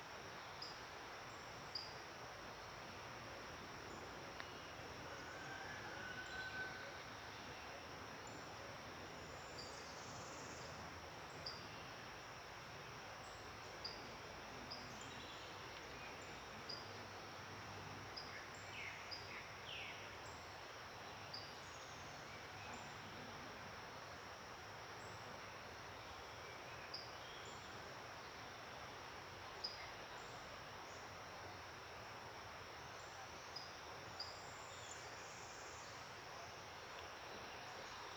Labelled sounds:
Buff-rumped Warbler (Myiothlypis fulvicauda)